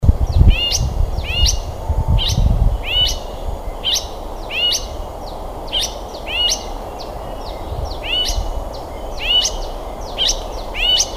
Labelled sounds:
Olive Bulbul (Iole viridescens)
- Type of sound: call
- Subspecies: cinnamomeoventris
- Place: Ban Nai Chong, Tambon Thab Prik, Amphoe Mueang Krabi, Chang Wat Krabi, Thailand
- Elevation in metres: 190
- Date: 2013-02-09 10:00